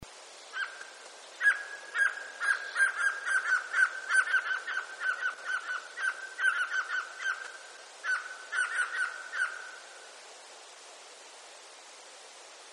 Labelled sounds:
Canada Jay (Perisoreus canadensis)
- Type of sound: call
- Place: Birch Creek, Alaska, United States
- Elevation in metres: 420
- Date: 2013-07-11 08:55